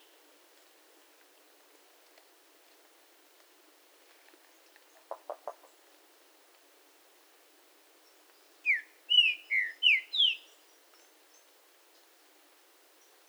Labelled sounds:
Green-winged Saltator (Saltator similis)
- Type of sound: song